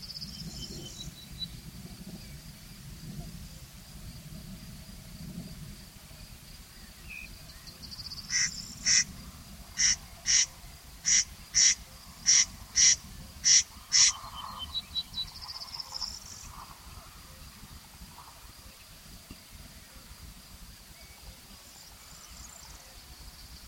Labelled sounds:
Corn Crake (Crex crex)
- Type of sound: song